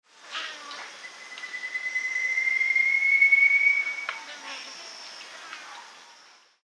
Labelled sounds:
Shining Flycatcher (Myiagra alecto)
- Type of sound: song
- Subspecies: chalybeocephala
- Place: Paupe, Frieda River, East Sepik Province, Papua New Guinea
- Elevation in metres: 65
- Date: 2010-06-03 10:50